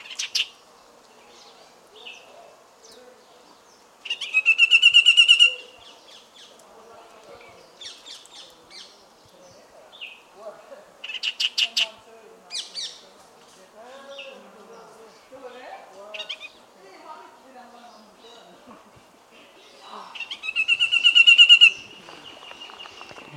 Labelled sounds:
Mauritius Cuckooshrike (Lalage typica)
- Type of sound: song
- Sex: male
- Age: adult
- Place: Black River Gorges National Park (near Vacoas-Phoenix), Plaines Wilhems District, macchabée trail, Mauritius
- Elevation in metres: 650
- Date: 2019-11-10 11:00
- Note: The first call is from Mauritius bulbul